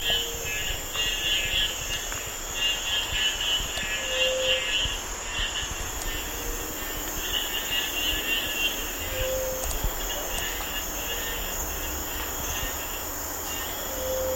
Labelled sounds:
Grey-fronted Dove (Leptotila rufaxilla)
- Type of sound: song
- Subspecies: dubusi
- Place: El Padmi / Zamora Chinchipe, Ecuador
- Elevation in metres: 800
- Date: 2011-06-07